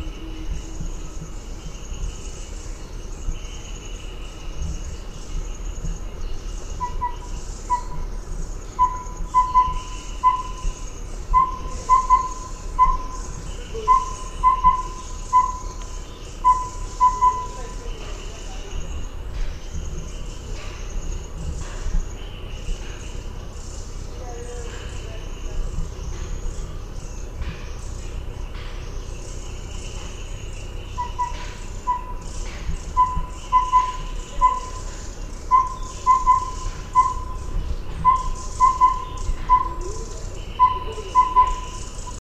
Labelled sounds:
Collared Owlet (Taenioptynx brodiei)
- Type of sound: song